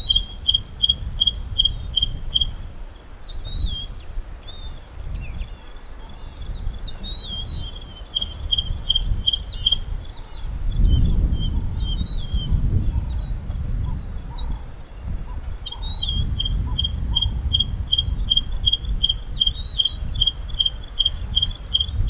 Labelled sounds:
Neddicky (Cisticola fulvicapilla)
- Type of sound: call